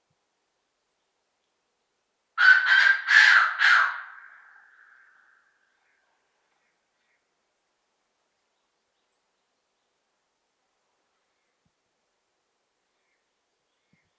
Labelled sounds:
Koklass Pheasant (Pucrasia macrolopha)